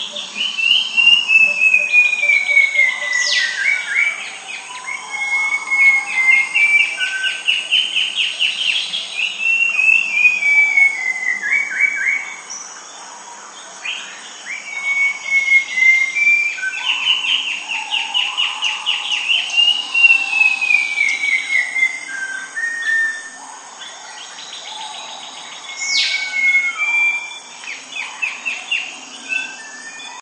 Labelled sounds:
Rufous-crowned Babbler (Malacopteron magnum)
- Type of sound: song